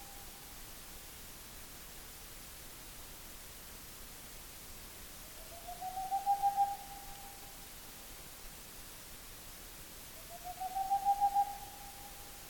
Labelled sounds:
Boreal Owl (Aegolius funereus)
- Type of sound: song